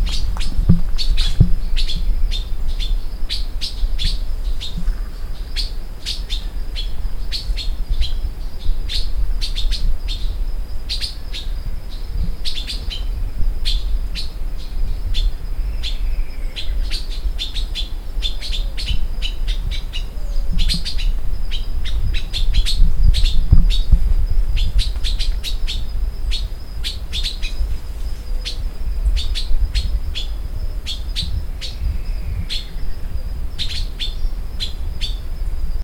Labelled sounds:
Silver-beaked Tanager (Ramphocelus carbo)
- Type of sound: song